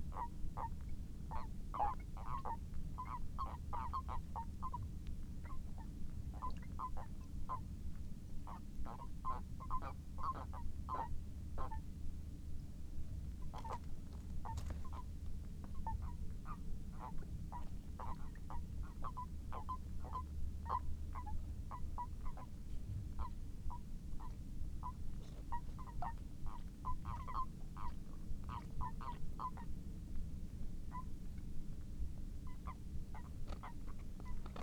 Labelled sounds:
Common Toad (Bufo bufo)
- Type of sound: advertisement call